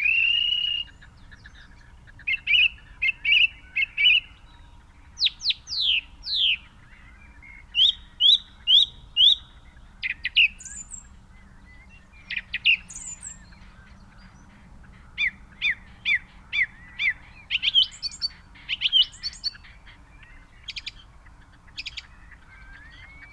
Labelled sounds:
Song Thrush (Turdus philomelos)
- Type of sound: song